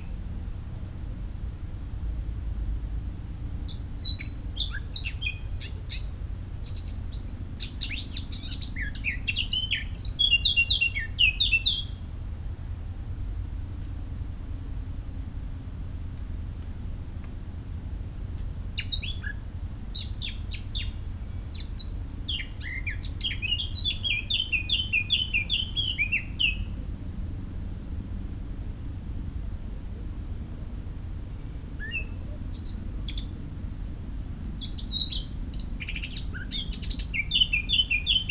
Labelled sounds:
Eurasian Blackcap (Sylvia atricapilla)
- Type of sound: song